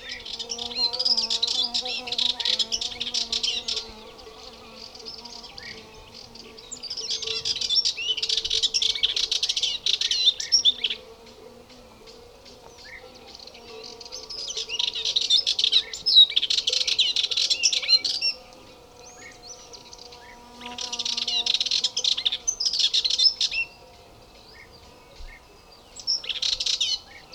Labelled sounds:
Sardinian Warbler (Curruca melanocephala)
- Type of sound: song